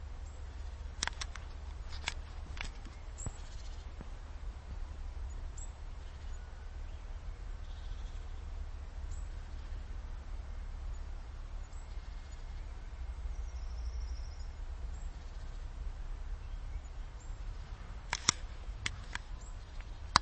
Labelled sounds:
Great Tit (Parus major)
- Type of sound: call
- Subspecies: major
- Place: Gmina Kęty (near Kęty), Powiat oświęcimski, Małopolskie, Poland
- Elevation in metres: 280
- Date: 2021-03-24 12:50